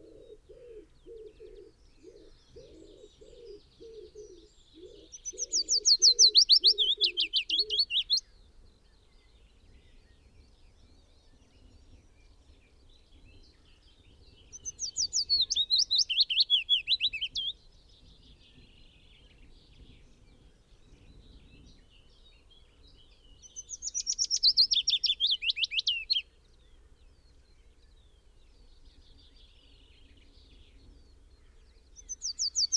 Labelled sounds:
Willow Warbler (Phylloscopus trochilus)
- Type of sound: song